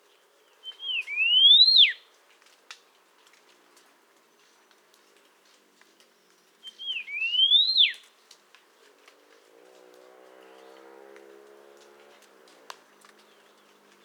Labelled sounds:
Sunda Bush Warbler (Horornis vulcanius)
- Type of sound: song
- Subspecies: vulcanius
- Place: Sakura Hills, Mount Lawu, Jawa Tengah, Indonesia
- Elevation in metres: 1950
- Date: 2022-07-14 06:30
- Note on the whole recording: Normalised, 12dB HP filt at 1kHz